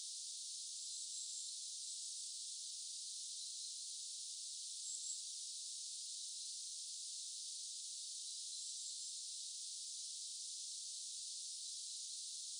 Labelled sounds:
Goldcrest (Regulus regulus)
- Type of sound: call